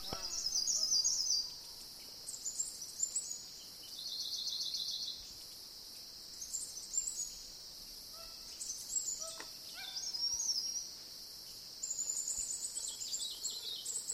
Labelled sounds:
Numfor Leaf Warbler (Phylloscopus maforensis)
- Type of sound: song
- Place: Jalan Logging Besar, East Morotai, Morotai Island, North Maluku, Indonesia
- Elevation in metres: 820
- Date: 2014-07-08 08:52
- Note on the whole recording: Same bird as XC195367 (rec. on previous day) and XC195391. Possibly an undescribed subspecies as there is apparently no previous record of Island Leaf-Warbler in Morotai. At the edge of logged/primary forest